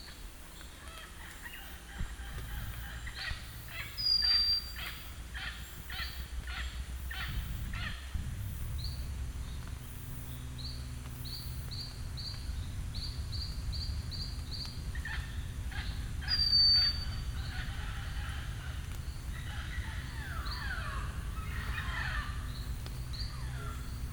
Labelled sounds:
Southern Nightingale-Wren (Microcerculus marginatus)
- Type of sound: song